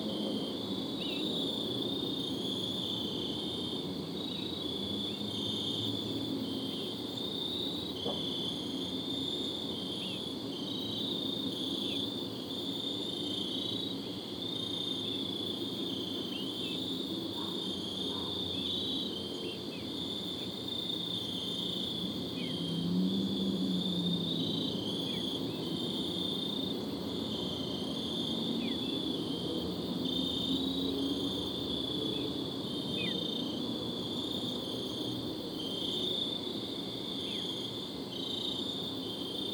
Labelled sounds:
Rose-breasted Grosbeak (Pheucticus ludovicianus)
- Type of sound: nocturnal flight call
- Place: Elkins Park, PA, United States
- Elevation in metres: 60
- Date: 2023-09-27 00:06